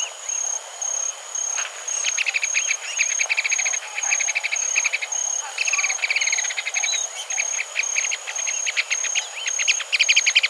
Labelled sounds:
Sharp-tailed Grass Tyrant (Culicivora caudacuta)
- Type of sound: song